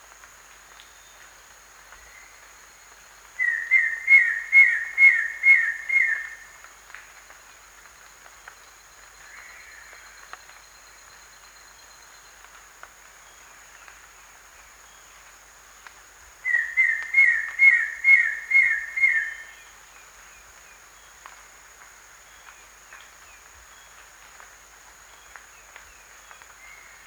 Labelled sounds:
White-shouldered Antbird (Percnostola melanoceps)
- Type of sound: song